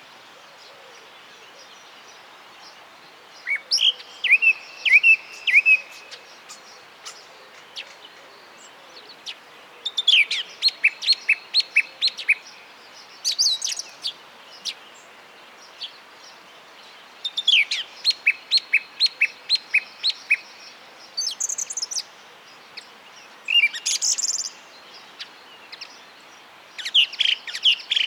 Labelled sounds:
Song Thrush (Turdus philomelos)
- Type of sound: song